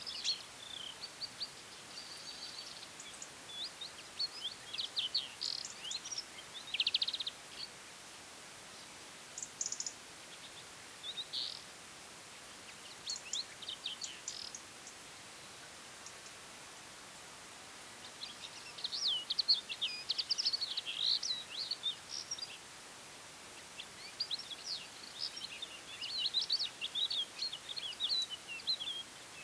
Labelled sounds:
Thekla's Lark (Galerida theklae)